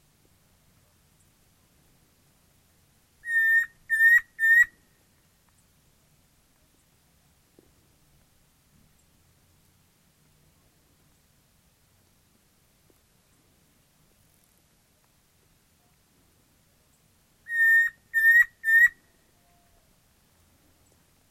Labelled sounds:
Rufous-faced Antpitta (Grallaria erythrotis)
- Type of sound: song